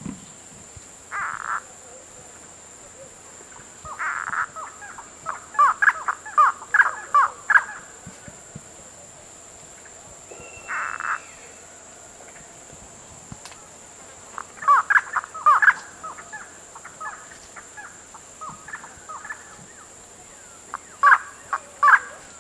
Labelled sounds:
Manu Antbird (Cercomacra manu)